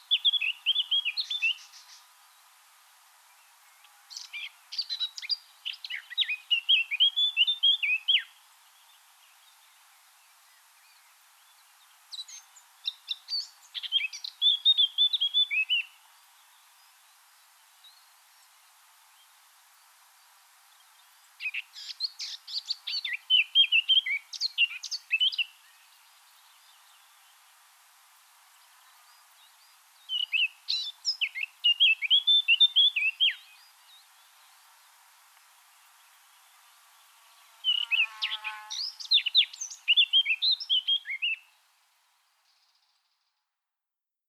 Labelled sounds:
Eurasian Blackcap (Sylvia atricapilla)
- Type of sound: song